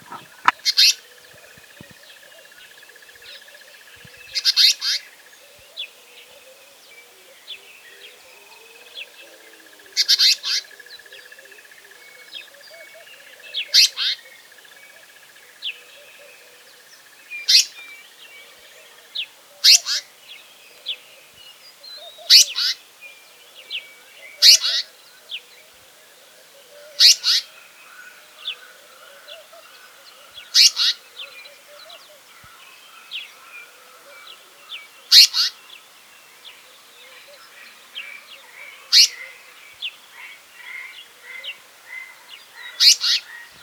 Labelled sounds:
African Paradise Flycatcher (Terpsiphone viridis)
- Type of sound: call
- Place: Klerksdorp, Southern DC, North West, South Africa
- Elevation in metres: 1400
- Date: 2019-02-24 06:30
- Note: Bird foraging in thick stand of thorn trees